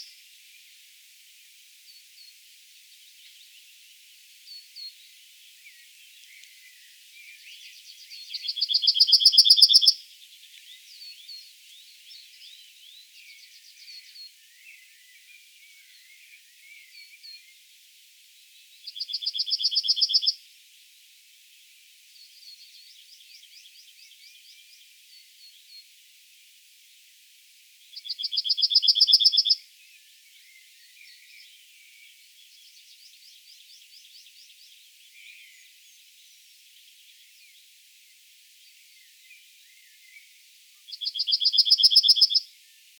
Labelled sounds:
Yellowhammer (Emberiza citrinella)
- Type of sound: song